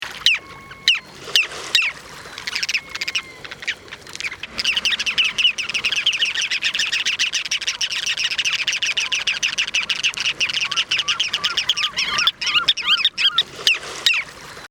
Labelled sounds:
Ruddy Turnstone (Arenaria interpres)
- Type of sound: call
- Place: Plouezoc'h, Finistere, Brittany, France
- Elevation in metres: 10
- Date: 2013-08-11 10:30